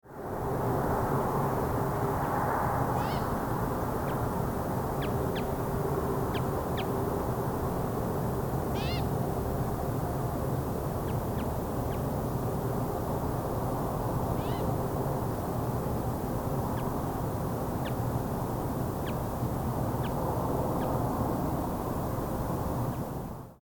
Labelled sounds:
Brambling (Fringilla montifringilla)
- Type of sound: flight call, nocturnal flight call
- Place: Pihlajamäki, Helsinki, Uusimaa, Finland
- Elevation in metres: 40
- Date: 2019-10-08 02:42